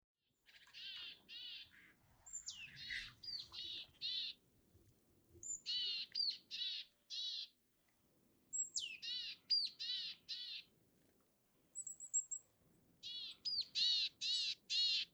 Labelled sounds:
Willow Tit (Poecile montanus)
- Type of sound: call
- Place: Løten, Hedmark, Norway
- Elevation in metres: 220
- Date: 2019-03-09 13:58